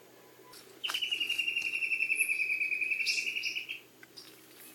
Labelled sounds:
Striped Woodcreeper (Xiphorhynchus obsoletus)
- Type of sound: song
- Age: adult
- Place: Condomínio Tucunaré, Sinop-Mato Grosso, Brazil
- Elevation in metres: 320
- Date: 2022-09-17 16:36
- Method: in the hand